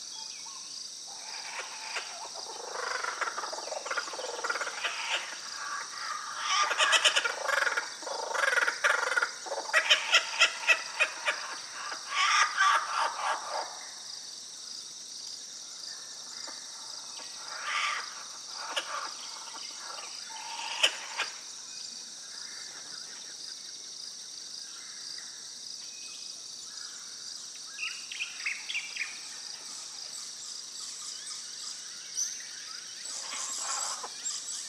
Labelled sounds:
Laughing Kookaburra (Dacelo novaeguineae)